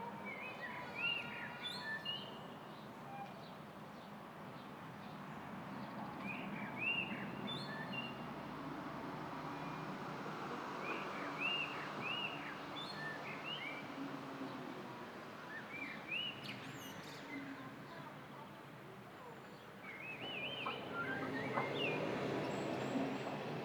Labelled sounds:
Common Blackbird (Turdus merula)
- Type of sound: song